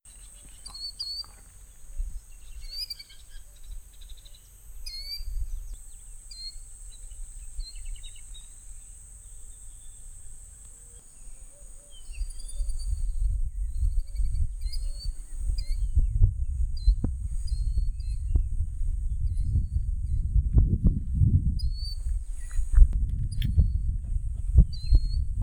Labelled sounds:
Killdeer (Charadrius vociferus)
- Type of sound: song
- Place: Torti, Panama
- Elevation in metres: 120
- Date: 2018-03-20 16:57
- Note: Two Killdeer foraging along the Torti River. The next day, three Killdeer were here